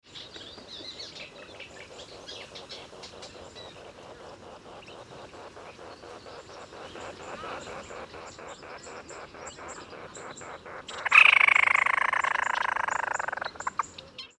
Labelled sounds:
Ruddy-breasted Crake (Zapornia fusca)
- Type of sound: alarm call
- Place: Beijing, Beijing Shi, China
- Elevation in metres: 30
- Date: 2023-05-23 07:30